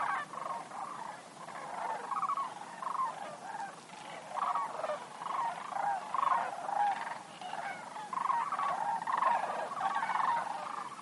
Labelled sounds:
Sandhill Crane (Antigone canadensis)
- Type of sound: call